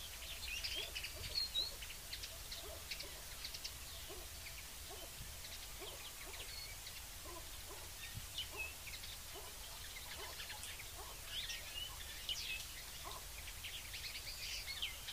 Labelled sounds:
Common Linnet (Linaria cannabina)